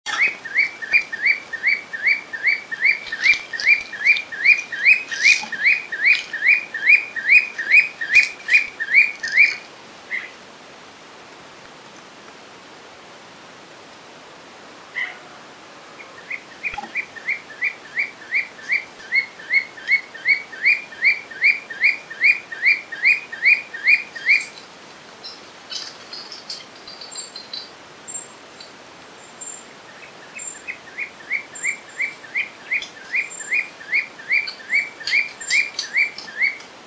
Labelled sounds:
Spotted Puffbird (Bucco tamatia)
- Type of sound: song
- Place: Porto Franco, Maranhão Ecopousada Brasil, Brazil
- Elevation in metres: 280
- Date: 2018-07-14 16:44